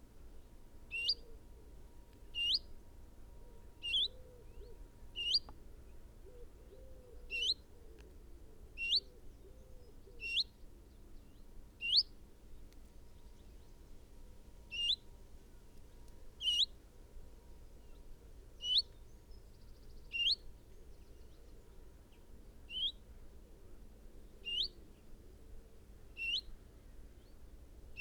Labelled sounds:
Willow Warbler (Phylloscopus trochilus)
- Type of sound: call